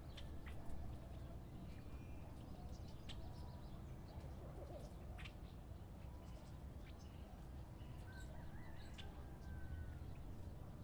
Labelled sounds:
Red-winged Blackbird (Agelaius phoeniceus)
- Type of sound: song